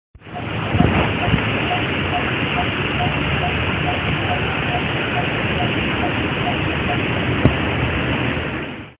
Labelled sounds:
Coppersmith Barbet (Psilopogon haemacephalus)
- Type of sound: call, song
- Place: Prigen, Pasuruan, East Java, Indonesia
- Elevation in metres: 1080
- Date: 2013-04-23 08:57
- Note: Coppersmith barbet sound was recorded in an open Pine production forest. This bird is common in this spot, and the weather was sunny